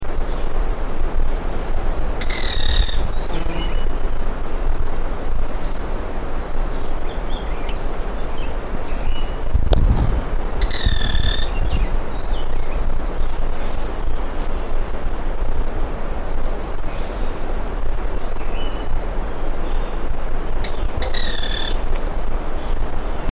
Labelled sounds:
Black-and-white Tody-Flycatcher (Poecilotriccus capitalis)
- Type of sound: song
- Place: Aguas Verdes, San Martin, Peru
- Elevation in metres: 1100
- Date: 2005-09-02 7:20
- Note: Probably the song from a male